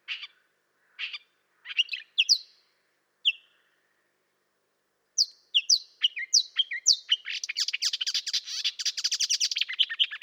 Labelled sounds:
Marsh Warbler (Acrocephalus palustris)
- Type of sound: song